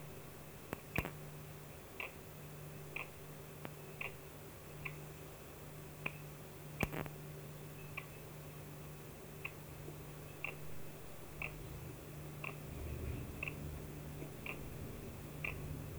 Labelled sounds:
Poecilimon inflatus